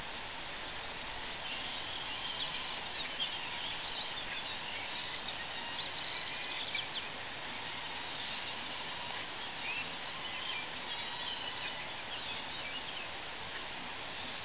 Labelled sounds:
Peregrine Falcon (Falco peregrinus)
- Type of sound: call
- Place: Gmina Szczawnica (near Szczawnica), nowotarski, małopolskie, Poland
- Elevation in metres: 550
- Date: 2018-05-27 08:00